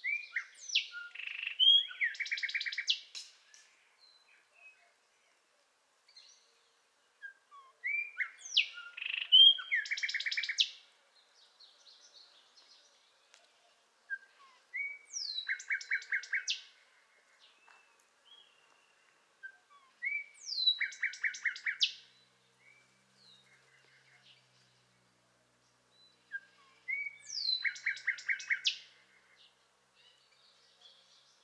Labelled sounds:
Sinaloa Wren (Thryophilus sinaloa)